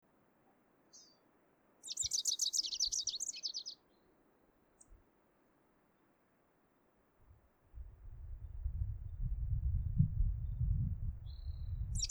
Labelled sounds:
Rufous-crowned Sparrow (Aimophila ruficeps)
- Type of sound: song
- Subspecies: ruficeps
- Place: Blue Ridge Trail, Yolo County, California, United States
- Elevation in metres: 280
- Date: 2016-05-14 08:30